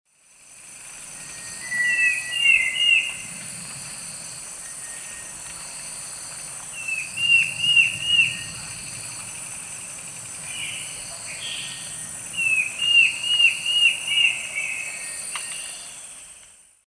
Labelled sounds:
Slate-colored Antbird (Myrmelastes schistaceus)
- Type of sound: song
- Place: Loreto: between Iquitos and mouth of Río Napo, Peru
- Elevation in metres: 100